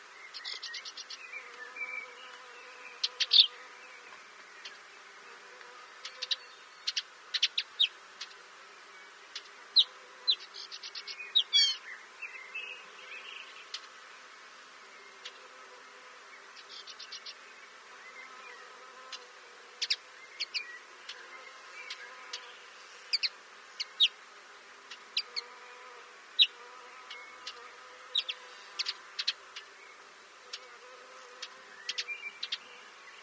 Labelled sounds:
Western Black-eared Wheatear (Oenanthe hispanica)
- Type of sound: song